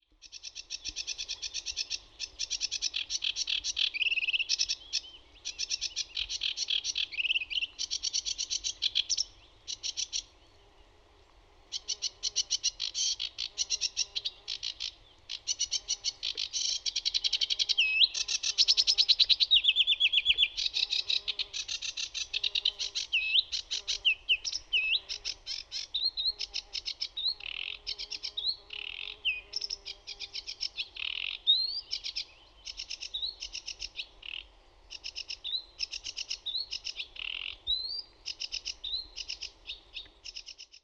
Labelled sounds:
Sedge Warbler (Acrocephalus schoenobaenus)
- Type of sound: song
- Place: Vännäs Radioflygklubb, Vännäs Municipality, Västerbottens län, Sweden
- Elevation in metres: 80
- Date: 2022-07-10 15:00